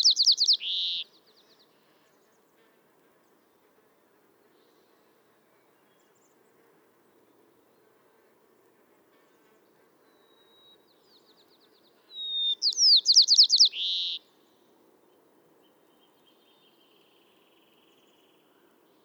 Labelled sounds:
White-crowned Sparrow (Zonotrichia leucophrys)
- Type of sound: song